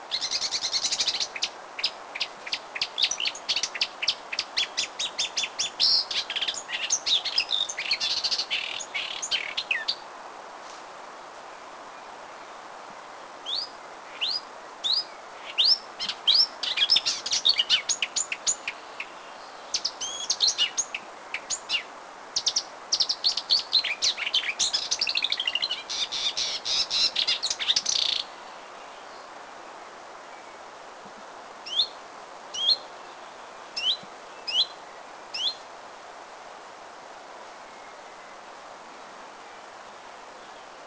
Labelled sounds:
Marsh Warbler (Acrocephalus palustris)
- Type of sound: song